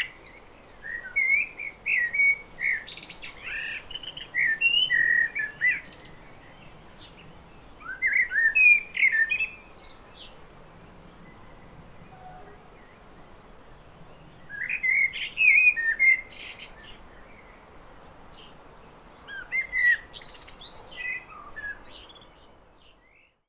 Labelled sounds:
Common Blackbird (Turdus merula)
- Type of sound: song